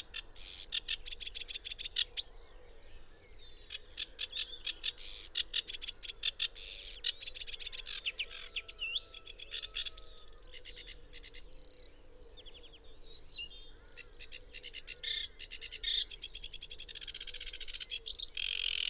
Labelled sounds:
Sedge Warbler (Acrocephalus schoenobaenus)
- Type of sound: song